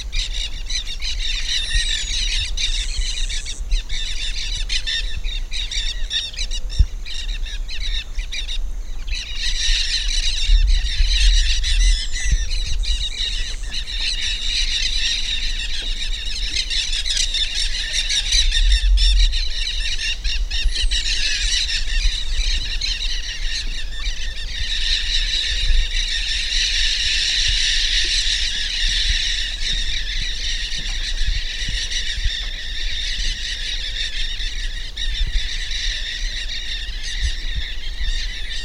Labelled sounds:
Dusky-headed Parakeet (Aratinga weddellii)